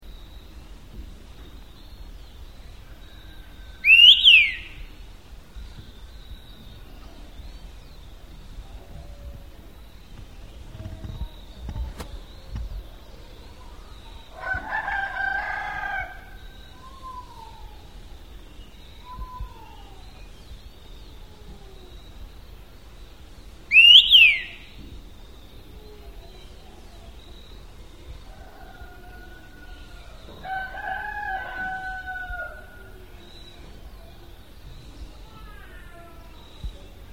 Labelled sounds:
Black-billed Shrike-Tyrant (Agriornis montanus)
- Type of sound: dawn song
- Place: Inquisivi; village, La Paz, Bolivia
- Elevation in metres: 2900
- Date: 1993-12-27 5:40
- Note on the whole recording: Sang on top of a roof in the village center, in the light of a street lantern!